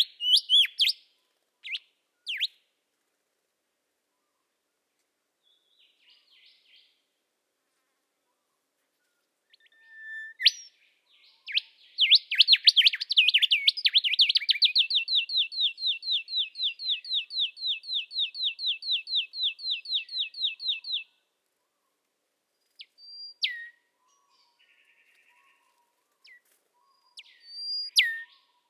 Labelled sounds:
Rufous Whistler (Pachycephala rufiventris)
- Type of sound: song